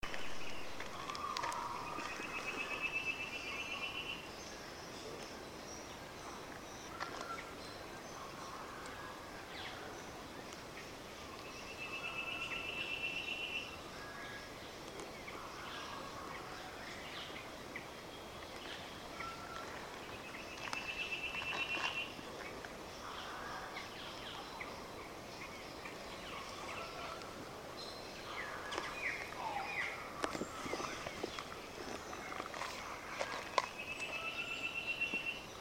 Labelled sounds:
Frill-necked Monarch (Arses lorealis)
- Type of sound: call
- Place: Rainforest Camp, Iron Range National Park, Cape York Peninsula, Queensland, Australia
- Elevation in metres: 40
- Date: 2018-10-04 08:00